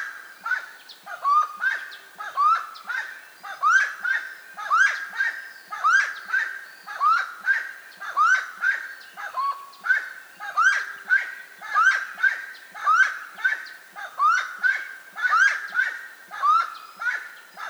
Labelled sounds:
Slaty-breasted Wood Rail (Aramides saracura)